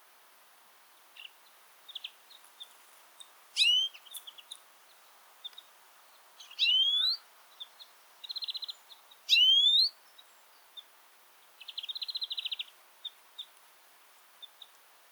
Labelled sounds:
European Greenfinch (Chloris chloris)